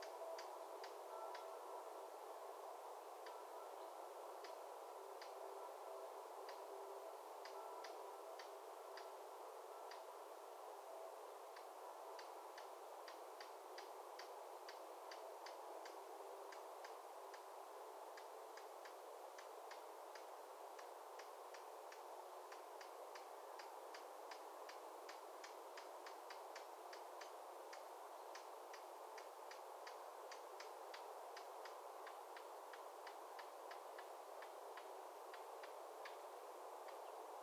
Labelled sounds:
Eurasian Blackcap (Sylvia atricapilla)
- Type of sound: call